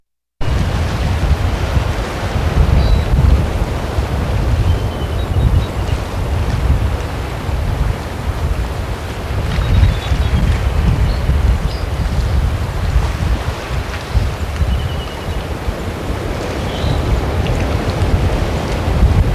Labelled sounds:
Wandering Tattler (Tringa incana)
- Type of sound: song
- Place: Micronesia islet near Enipein, Pohnpei, Federated States od Micronesia, Micronesia
- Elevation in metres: 0